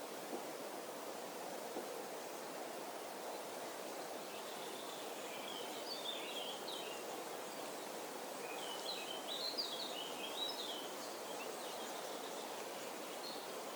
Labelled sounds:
Eurasian Blackcap (Sylvia atricapilla)